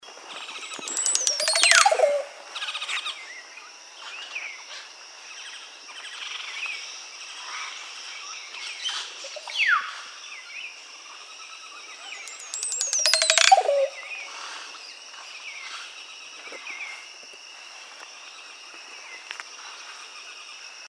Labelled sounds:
Olive Oropendola (Psarocolius bifasciatus)
- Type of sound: song
- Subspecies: yuracares
- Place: Portillo, S of Iberia, Madre de Dios, Peru
- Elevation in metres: 300
- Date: 2011-11-19 06:15